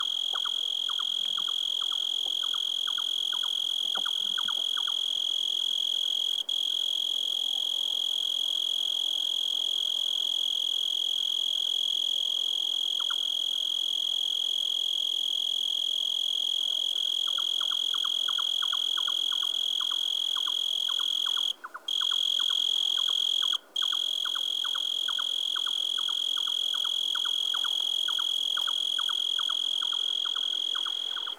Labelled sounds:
Oecanthus dulcisonans
- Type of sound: calling song
- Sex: male
- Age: adult
- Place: (Andalucia), Doñana National park, along road to Palacio de Doñana, 2014-05-11 loc.7, Spain
- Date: 2014-05-11 22:39